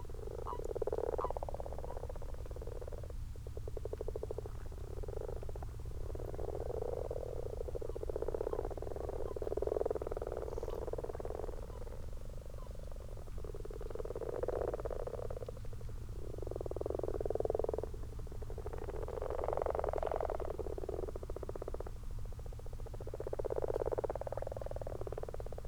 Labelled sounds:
Common Frog (Rana temporaria)
- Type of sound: advertisement call